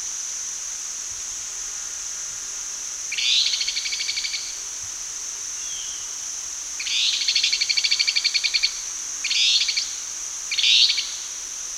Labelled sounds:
Black-faced Laughingthrush (Trochalopteron affine)
- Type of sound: call